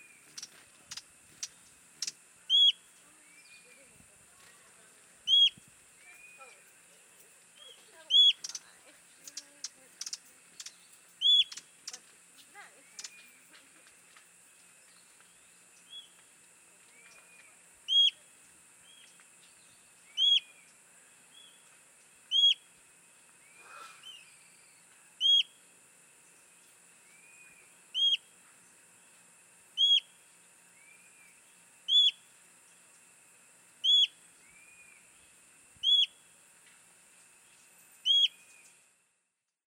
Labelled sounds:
Mistletoe Tyrannulet (Zimmerius parvus)
- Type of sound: call